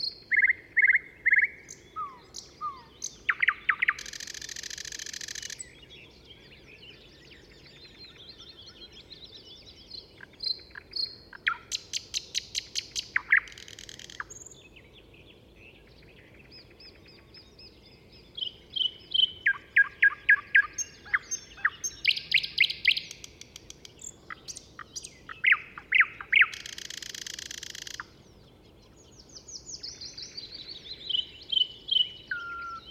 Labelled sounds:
Thrush Nightingale (Luscinia luscinia)
- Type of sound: song